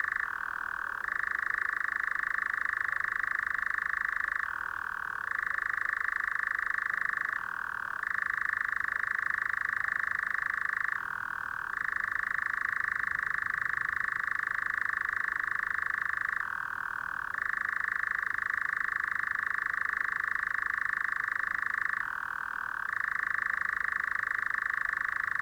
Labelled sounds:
European Nightjar (Caprimulgus europaeus)